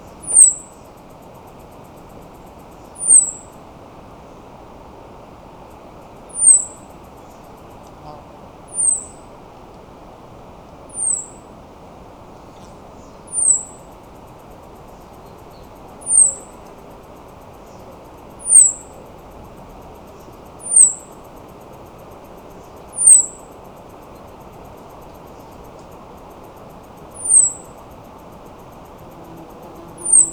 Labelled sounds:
Cirl Bunting (Emberiza cirlus)
- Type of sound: alarm call